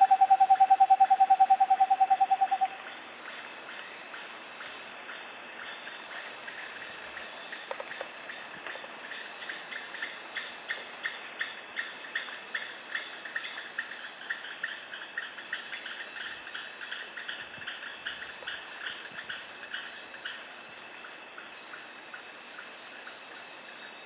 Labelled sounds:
Black-capped Screech Owl (Megascops atricapilla)
- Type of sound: song